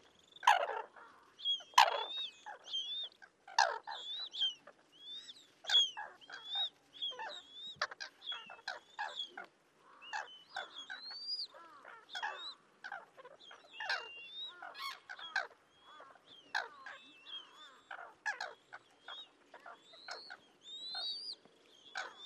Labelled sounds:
Red-crowned Crane (Grus japonensis)
- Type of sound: call